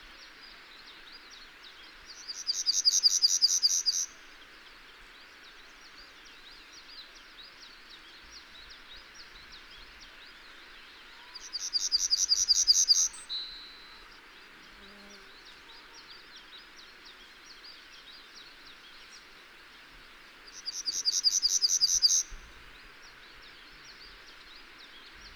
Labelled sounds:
Pine Bunting (Emberiza leucocephalos)
- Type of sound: song